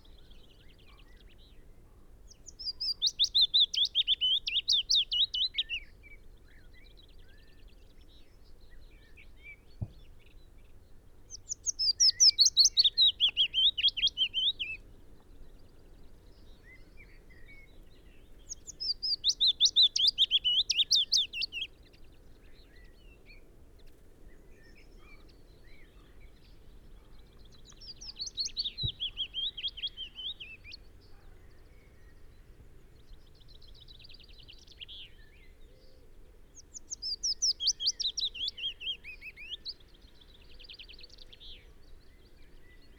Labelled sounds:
Willow Warbler (Phylloscopus trochilus)
- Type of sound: song